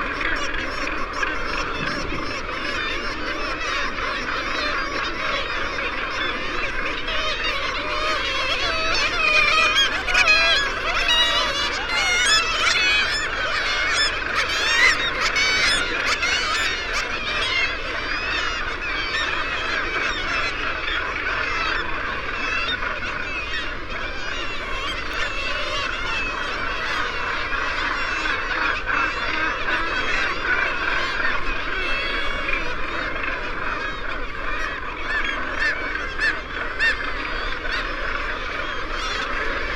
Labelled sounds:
Black-legged Kittiwake (Rissa tridactyla)